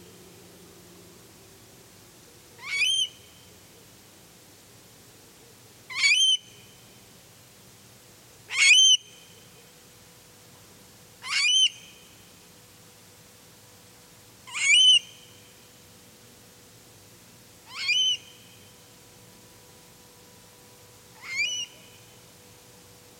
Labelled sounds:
Eurasian Stone-curlew (Burhinus oedicnemus)